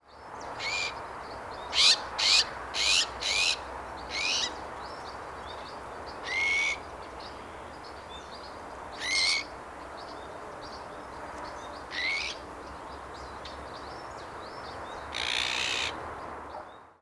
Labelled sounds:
Iberian Magpie (Cyanopica cooki)
- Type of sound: call
- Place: Cuenca del Medio Jarama (near Navacerrada), Madrid, Comunidad de Madrid, Spain
- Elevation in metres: 1300
- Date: 2016-08-20 11:40